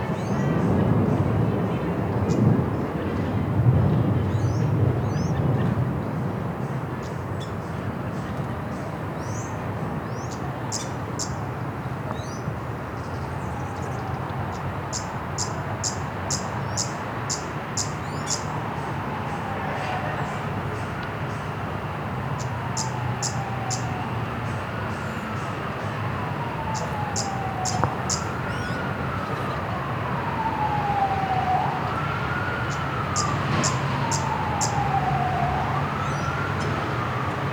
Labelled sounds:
Sparkling Violetear (Colibri coruscans)
- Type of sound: call